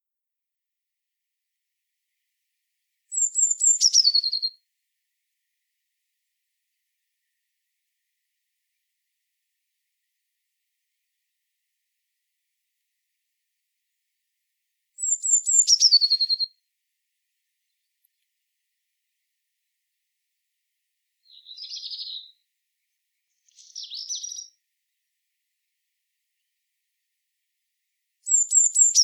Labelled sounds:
Eurasian Blue Tit (Cyanistes caeruleus)
- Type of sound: song
- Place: Neuve-Église, Bas-Rhin, Alsace, France
- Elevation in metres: 320
- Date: 2015-04-09 05:37